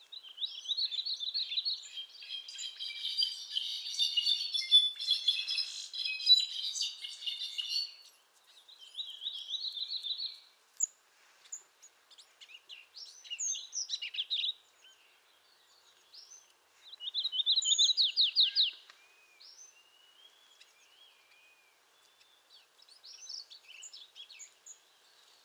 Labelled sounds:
Painted Whitestart (Myioborus pictus)
- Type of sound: song